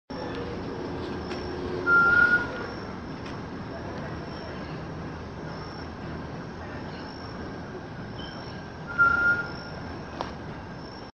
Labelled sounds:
Thicket Tinamou (Crypturellus cinnamomeus)
- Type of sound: call
- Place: Parque Bicentenario, El Salvador
- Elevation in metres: 850
- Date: 2014-04-12 16:30